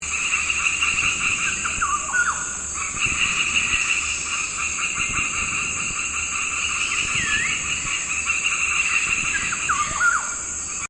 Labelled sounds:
Brown Oriole (Oriolus szalayi)
- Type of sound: song
- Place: Timika, Freeport, Mimika, Papua, Indonesia
- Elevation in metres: 200
- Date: 2000-08-07 17:00